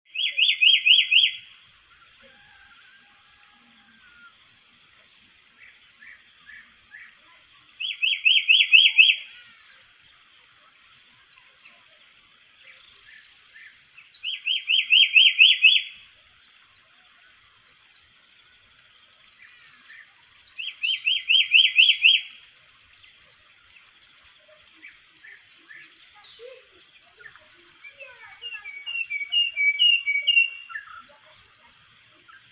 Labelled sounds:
Rüppell's Robin-Chat (Cossypha semirufa)
- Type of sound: imitation
- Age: adult
- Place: Mandegee farm, oloitoktok, Kenya
- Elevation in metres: 1500
- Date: 2020-10-27 18:08